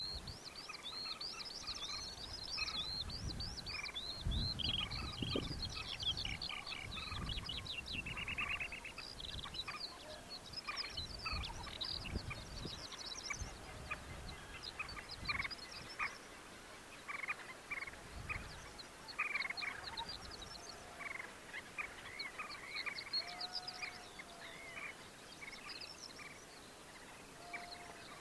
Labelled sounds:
Pallas's Sandgrouse (Syrrhaptes paradoxus)
- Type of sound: call, flight call
- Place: Baatsagaan, Bayankhongor, Mongolia
- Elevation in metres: 1300
- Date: 2017-05-26 09:00